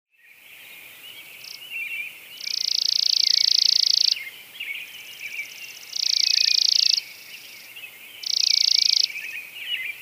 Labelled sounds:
Chipping Sparrow (Spizella passerina)
- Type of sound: song
- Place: Grand Teton National Park, Moose Wilson Rd, Teton County, Wyoming, United States
- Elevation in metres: 2000
- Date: 2015-06-02 06:25